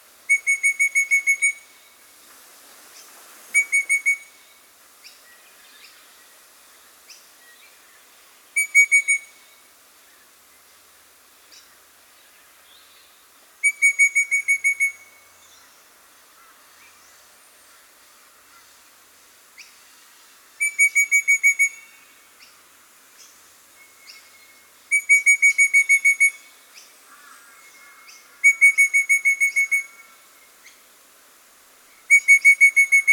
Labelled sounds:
Pale-headed Rosella (Platycercus adscitus)
- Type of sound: call
- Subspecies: palliceps
- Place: Maleny, Sunshine Coast Regional, Queensland, Australia
- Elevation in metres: 420
- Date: 2017-11-20 05:30
- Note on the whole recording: Pair calling to each other. Second bird answers at 0:24